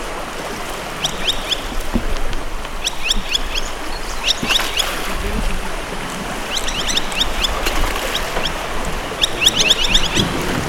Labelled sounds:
Madagascar Pratincole (Glareola ocularis)
- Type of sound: alarm call
- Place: Nosy Mangabe, Maroantsetra, Toamasina, Madagascar
- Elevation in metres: 10
- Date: 2013-11-14 08:00